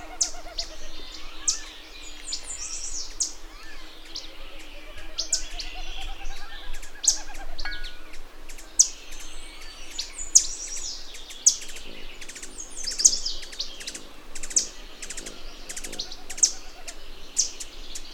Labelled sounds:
Ruby-throated Hummingbird (Archilochus colubris)
- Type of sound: call